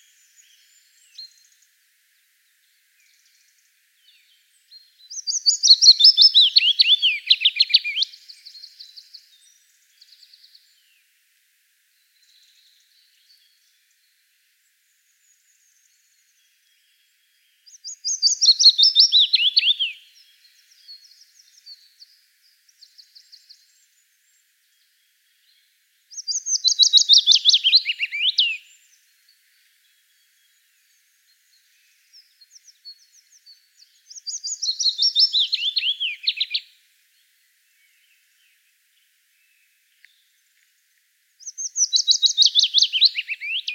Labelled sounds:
Willow Warbler (Phylloscopus trochilus)
- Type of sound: song